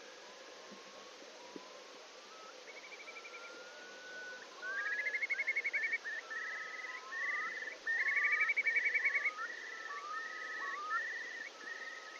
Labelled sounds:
Eurasian Whimbrel (Numenius phaeopus)